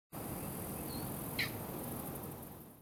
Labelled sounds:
Green Heron (Butorides virescens)
- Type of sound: alarm call
- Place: Augusta, Richmond, Georgia, United States
- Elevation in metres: 40
- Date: 2011-07-12 02:30